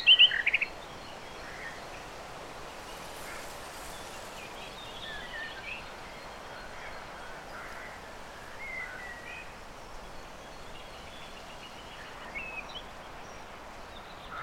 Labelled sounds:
Garden Warbler (Sylvia borin)
- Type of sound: song